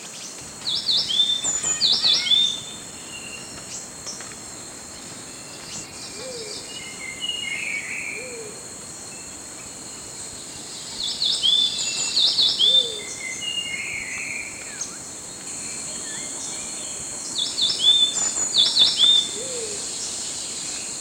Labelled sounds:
Elegant Tit (Pardaliparus elegans)
- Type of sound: call
- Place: Luzon; Laguna Province; Mt. Makiling Forest Reserve, Philippines
- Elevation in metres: 140
- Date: 1985-04-12 07:30